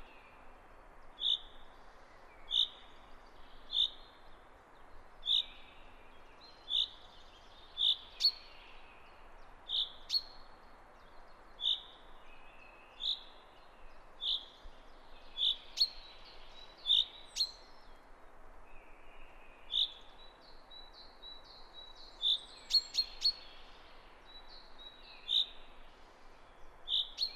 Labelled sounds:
Common Chaffinch (Fringilla coelebs)